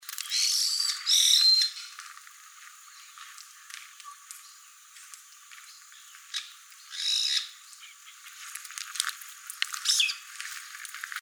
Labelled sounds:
Black-headed Parrot (Pionites melanocephalus)
- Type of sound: call
- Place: Finca El Gomo/ Vd Samaritana - Piamonte, Cauca, Colombia
- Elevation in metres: 260
- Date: 2021-11-10 09:00